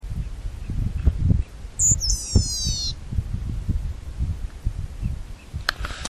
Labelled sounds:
Yellowish Pipit (Anthus lutescens)
- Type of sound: song
- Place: PARNA da Lagoa do Peixe, Tavares, Rio Grande do Sul, Brazil
- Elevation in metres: 0
- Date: 2011-09-22 08:00